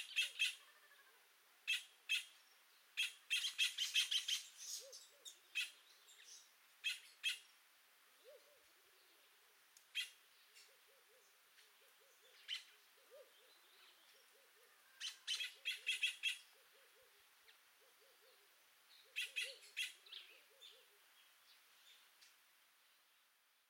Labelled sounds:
White-billed Buffalo Weaver (Bubalornis albirostris)